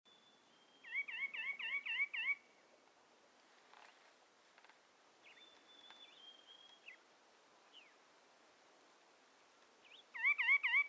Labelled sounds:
White-breasted Nuthatch (Sitta carolinensis)
- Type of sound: call, song
- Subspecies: aculeata
- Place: Rose Mine Valley, San Bernardino Mountains, San Bernardino, California, United States
- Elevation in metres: 1900
- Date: 2001-05-22 09:30
- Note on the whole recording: 3N03 toward Arrastre Creek from Rose Mine Valley; arid pinyons on steep slope; interval shortened at 1:09, then two rather different "songs" (not calls?, notes like song notes used like a call? this bird otherwise calling like a typical coastal bird)